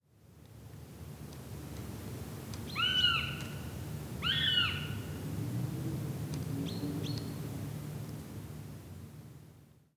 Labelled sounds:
Northern Goshawk (Accipiter gentilis)
- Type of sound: call
- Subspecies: gentilis
- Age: adult
- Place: Naturpark Stromberg-Heuchelberg, Baden-Württemberg, Germany
- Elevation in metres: 400
- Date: 2020-03-31 17:51
- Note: Unattended recording from frequently used forest track in mixed forest. High-pass filter 75 Hz 48 dB, Volume +10 dB. Extract of XC585606. Equipment: Sony PCM-D100. Not exact location due to conservation